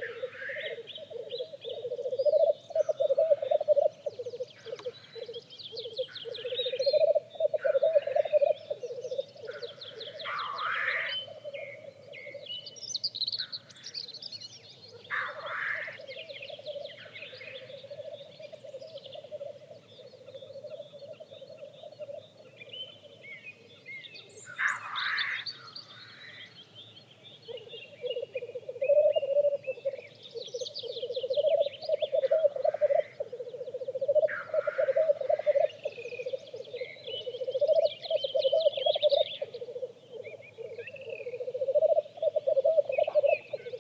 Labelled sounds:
Black Grouse (Lyrurus tetrix)
- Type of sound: song